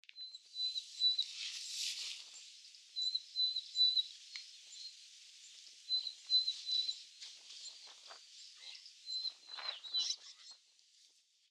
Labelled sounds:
Wing-snapping Cisticola (Cisticola ayresii)
- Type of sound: song
- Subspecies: ayresii
- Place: eMadlangeni Local Municipality (near Groenvlei), Amajuba District Municipality, KwaZulu-Natal, South Africa
- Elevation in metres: 1900
- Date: 2022-12-16 07:40